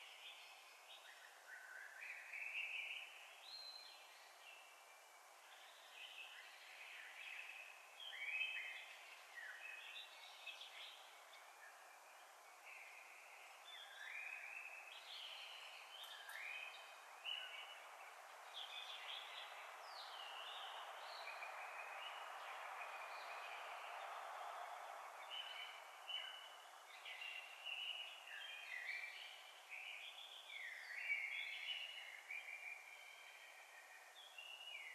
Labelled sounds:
Chinese Blackbird (Turdus mandarinus)